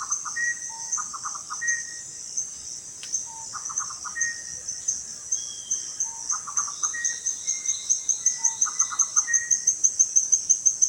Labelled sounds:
Song Wren (Cyphorhinus phaeocephalus)